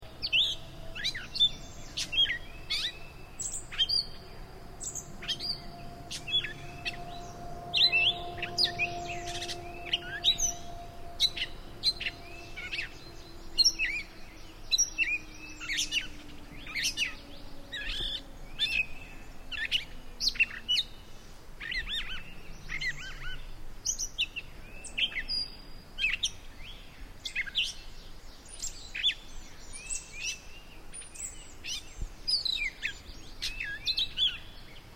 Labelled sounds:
Grey Catbird (Dumetella carolinensis)
- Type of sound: song
- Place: Trail Wood Sanctuary, Hampton, Windham County, Connecticut, United States
- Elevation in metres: 160
- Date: 2014-05-25 17:30
- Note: Five meters away and 3m up in small tree in overgrown meadow. Late afternoon after rain shower, when insect and bird activity increased